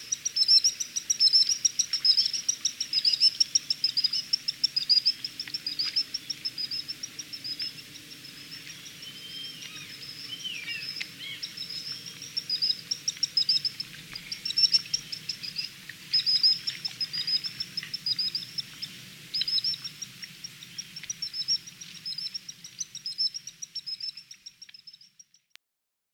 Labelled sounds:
Common Sandpiper (Actitis hypoleucos)
- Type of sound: song